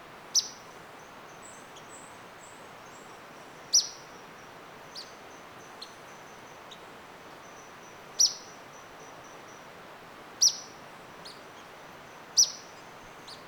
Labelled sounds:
Ornate Flycatcher (Myiotriccus ornatus)
- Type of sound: song